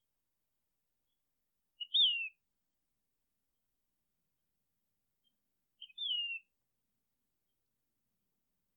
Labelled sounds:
Say's Phoebe (Sayornis saya)
- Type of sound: song
- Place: Hidden Valley Campground, Joshua Tree National Park, California, United States
- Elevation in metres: 1300
- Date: 2017-04-29 08:00